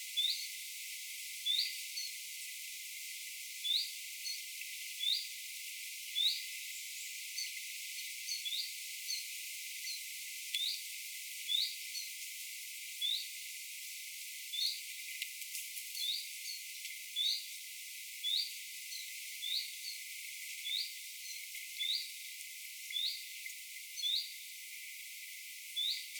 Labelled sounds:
Common Chiffchaff (Phylloscopus collybita)
- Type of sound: call